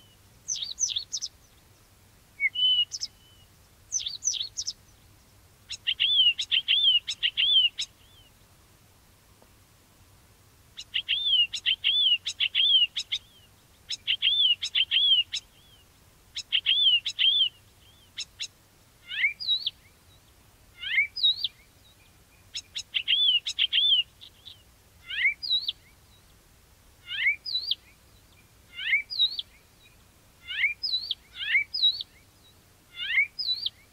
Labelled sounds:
Blyth's Reed Warbler (Acrocephalus dumetorum)